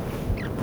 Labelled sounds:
Chestnut-collared Longspur (Calcarius ornatus)
- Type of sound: flight call
- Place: Griffith Park (near Los Angeles), Los Angeles County, California, United States
- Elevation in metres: 300
- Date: 2023-10-29 09:00